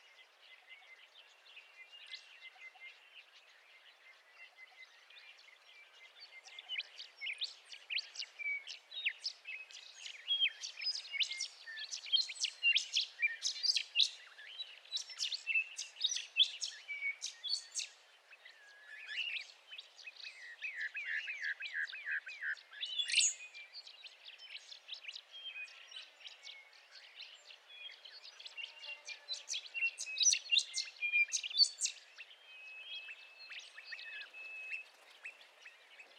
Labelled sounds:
Rufous Songlark (Cincloramphus mathewsi)
- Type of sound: song